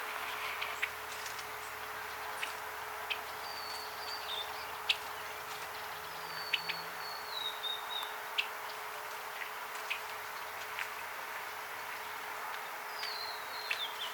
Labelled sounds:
Red-winged Blackbird (Agelaius phoeniceus)
- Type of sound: song
- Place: Swan Lake, Victoria, B.C., Canada
- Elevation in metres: 10
- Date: 2021-10-04 17:10